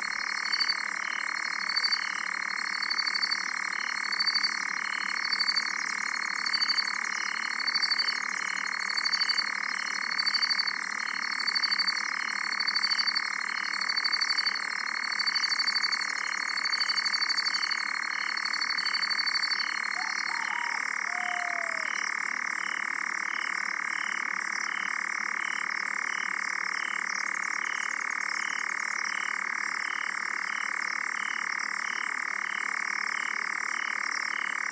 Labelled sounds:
Long-tailed Nightjar (Caprimulgus climacurus)
- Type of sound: song